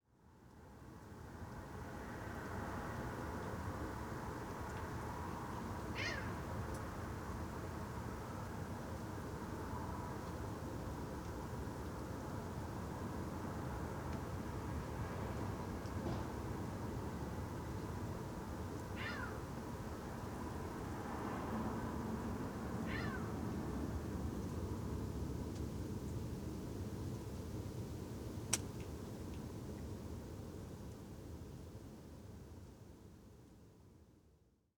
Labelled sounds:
Mediterranean Gull (Ichthyaetus melanocephalus)
- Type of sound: flight call, nocturnal flight call
- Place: Rodwell, Weymouth, Dorset, England, United Kingdom
- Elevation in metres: 20
- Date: 2022-03-13 00:30